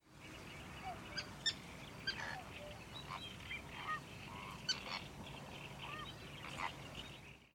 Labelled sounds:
Common Tern (Sterna hirundo)
- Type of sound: flight call
- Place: Villeneuve-lès-Maguelone, Hérault, Occitanie, France
- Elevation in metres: 0
- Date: 2020-06-16 08:00